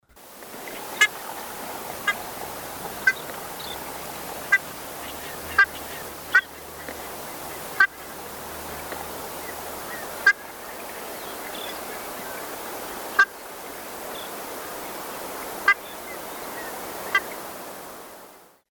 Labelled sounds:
Andean Ibis (Theristicus branickii)
- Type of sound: call
- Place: Cotopaxi: Hacienda Yanahurco, Ecuador
- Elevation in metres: 3600
- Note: Moore et al. 2013: Bird Sounds of Ecuador DVD Single bird in flight (calls from the ground are similar)